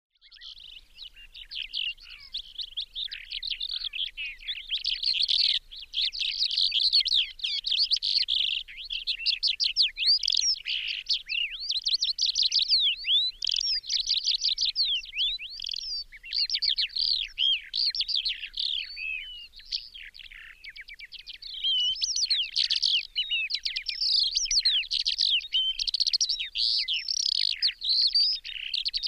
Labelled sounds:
Calandra Lark (Melanocorypha calandra)
- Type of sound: song
- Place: Taukum desert, Kazakhstan
- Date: 2023-05-26 05:00
- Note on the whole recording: Song from the ground